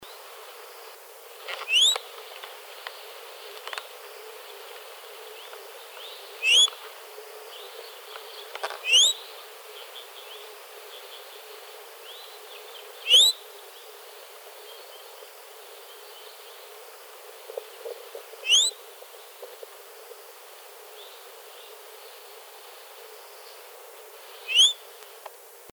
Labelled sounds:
Eastern Towhee (Pipilo erythrophthalmus)
- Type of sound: call
- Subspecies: alleni
- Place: Stuart, Martin County, FL, United States
- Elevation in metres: 1
- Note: Calls. Sex not noted